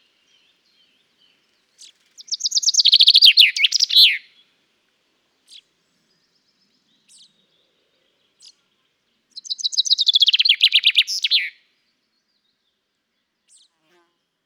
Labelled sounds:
Common Chaffinch (Fringilla coelebs)
- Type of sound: song